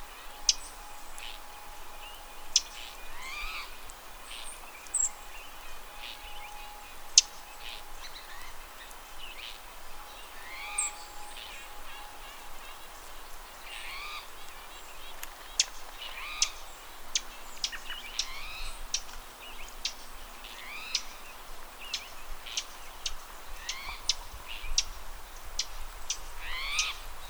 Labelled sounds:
Sooty Fox Sparrow (Passerella unalaschcensis)